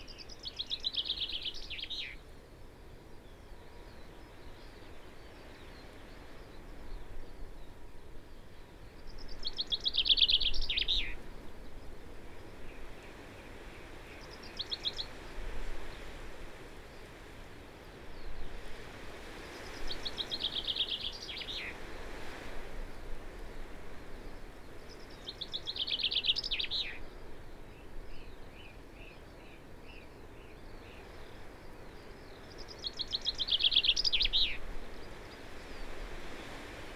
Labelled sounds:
Common Whitethroat (Curruca communis)
- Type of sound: song